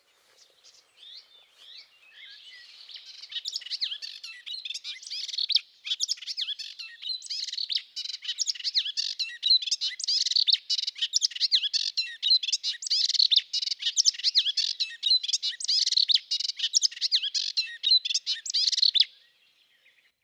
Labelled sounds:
Melodious Warbler (Hippolais polyglotta)
- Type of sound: song
- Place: Arrondissement de Montbard (near Braux), Côte-d'Or, Bourgogne-Franche-Comté, France
- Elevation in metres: 420
- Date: 2023-05-08 07:30